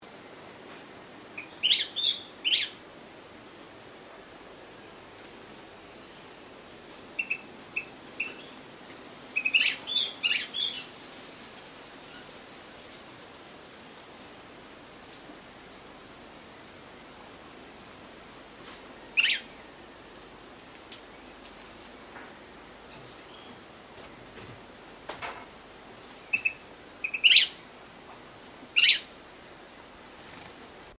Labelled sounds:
Sad Flycatcher (Myiarchus barbirostris)
- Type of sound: dawn song, song
- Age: adult
- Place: Hotel Mockingbird Hill, Drapers, Portland Parish, Jamaica
- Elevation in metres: 130
- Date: 2024-02-13 06:00
- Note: About 5m away in forested hotel grounds